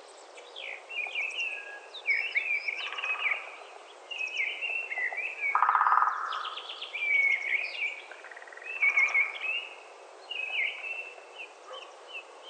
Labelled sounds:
Great Spotted Woodpecker (Dendrocopos major)